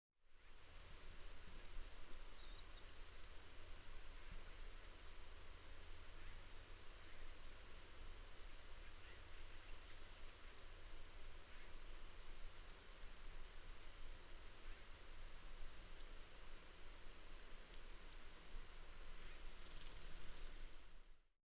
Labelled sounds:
Hawfinch (Coccothraustes coccothraustes)
- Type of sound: call
- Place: Treignes, Namur, Belgium
- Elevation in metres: 280
- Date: 2022-01-24 11:30